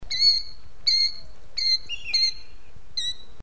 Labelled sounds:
Killdeer (Charadrius vociferus)
- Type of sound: call
- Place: Rio Comondu below San Miguel, Baja Sur, Mexico
- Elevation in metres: 100
- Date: 2007-03-16 18:00